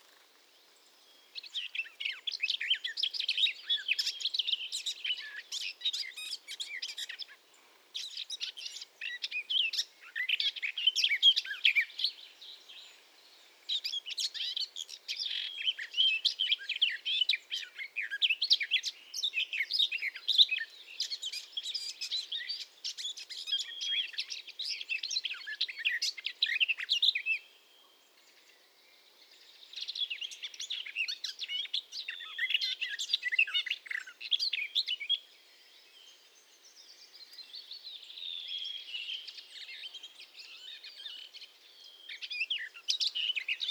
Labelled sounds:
Eurasian Blackcap (Sylvia atricapilla)